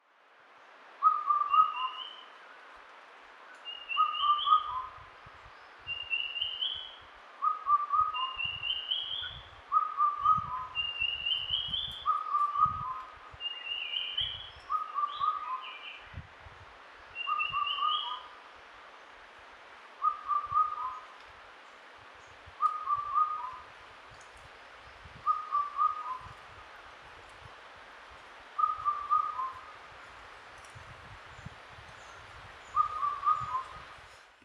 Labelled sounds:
Indian Cuckoo (Cuculus micropterus)
- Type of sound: song
- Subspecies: micropterus
- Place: Nam Kat Yorla Pa (waterfall road), Oudomxay, Laos
- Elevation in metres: 950
- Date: 2024-03-30 16:00